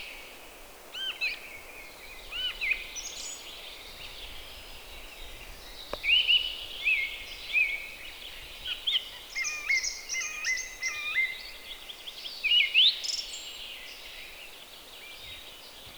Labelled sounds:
Song Thrush (Turdus philomelos)
- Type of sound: song